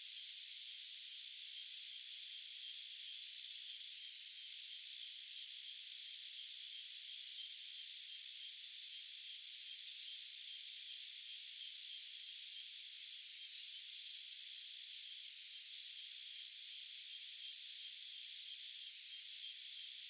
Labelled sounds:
Blue-necked Tanager (Stilpnia cyanicollis)